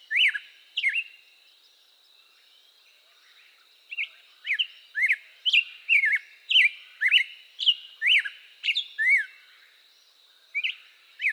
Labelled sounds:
Black-headed Grosbeak (Pheucticus melanocephalus)
- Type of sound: song